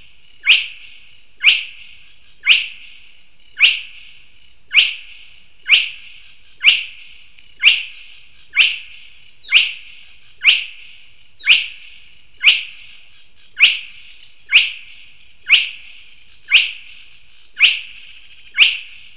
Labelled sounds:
Spotted Crake (Porzana porzana)
- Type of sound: song